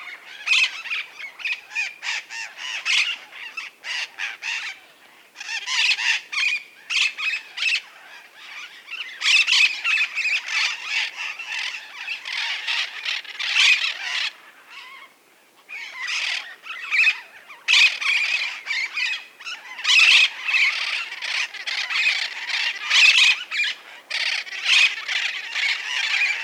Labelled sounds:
Slender-billed Parakeet (Enicognathus leptorhynchus)